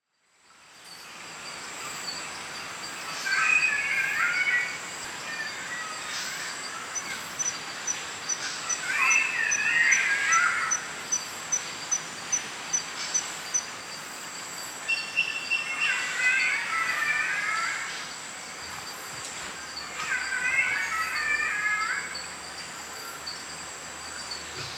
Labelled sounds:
Black-eared Catbird (Ailuroedus melanotis)
- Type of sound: song
- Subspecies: joanae
- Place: Cook's Hut Camping Area, Iron Range National Park, Queensland, Australia
- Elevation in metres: 40
- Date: 2018-09-02 07:00